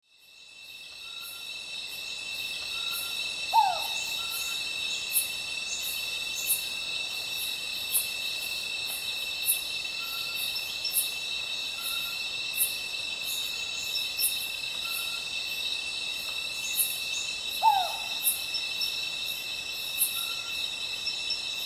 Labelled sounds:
Sunda Scops Owl (Otus lempiji)
- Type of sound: song
- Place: Ulu Muda, Kedah (nr Earth Lodge), Malaysia
- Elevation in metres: 120
- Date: 2018-08-22 05:10